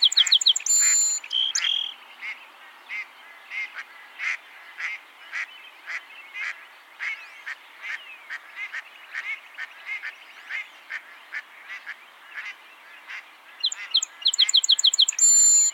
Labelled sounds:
Song Sparrow (Melospiza melodia)
- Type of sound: song